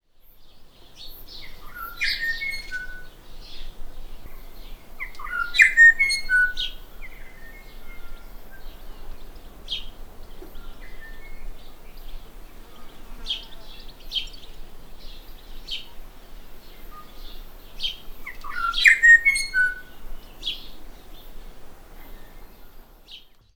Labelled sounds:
New Zealand Bellbird (Anthornis melanura)
- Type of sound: call
- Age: adult
- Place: Ōhope, Whakatane District, Bay of Plenty, New Zealand
- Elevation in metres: 110
- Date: 2023-12-02 11:00
- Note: Recorded at Otarawairere Bay in suburban Whakatane, on the hill over to Ohope